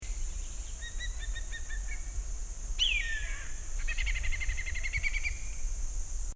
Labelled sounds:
Whistling Kite (Haliastur sphenurus)
- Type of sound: flight call
- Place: Lakefield National Park, QLD, Australia
- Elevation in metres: 30